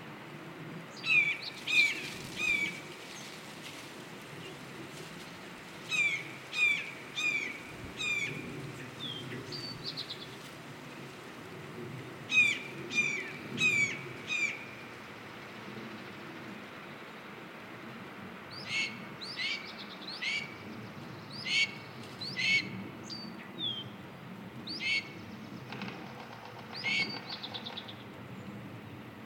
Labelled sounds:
Blue Jay (Cyanocitta cristata)